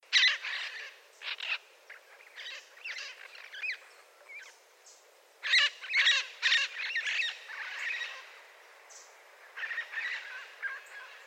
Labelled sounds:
Yellow-billed Amazon (Amazona collaria)
- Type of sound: call
- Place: Ecclesdown Rd, Jamaica
- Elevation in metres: 300
- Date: 2016-03-10 14:00